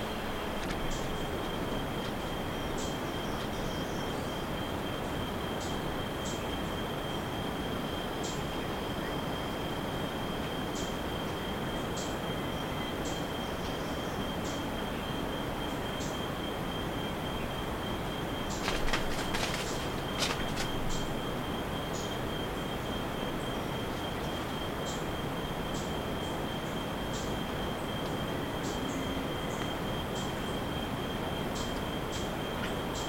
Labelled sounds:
Gorgeted Wood Quail (Odontophorus strophium)
- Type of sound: call